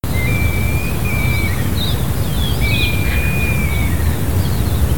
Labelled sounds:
Yellow-billed Kite (Milvus aegyptius)
- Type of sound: call, flight call
- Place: Kastanjeberg, Stellenbosch, Cape Winelands, Western Cape, South Africa
- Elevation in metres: 260
- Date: 2016-01-20 08:30
- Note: This call was recorded in the natural Fynbos patch on a Stellenbosch Farm on 20 January 2016